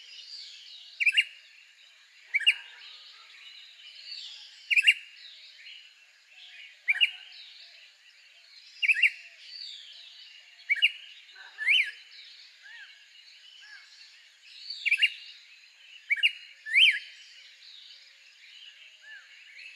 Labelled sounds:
Yellow Grosbeak (Pheucticus chrysopeplus)
- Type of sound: song